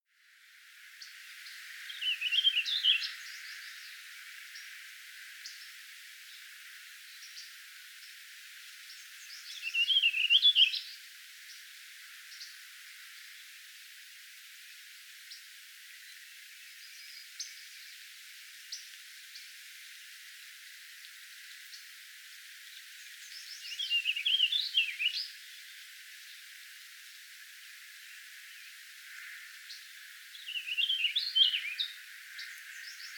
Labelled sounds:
Warbling Vireo (Vireo gilvus)
- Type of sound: song
- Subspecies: gilvus
- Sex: male
- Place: Midland Provincial Park, Alberta, Canada
- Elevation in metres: 700
- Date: 2016-06-17 10:25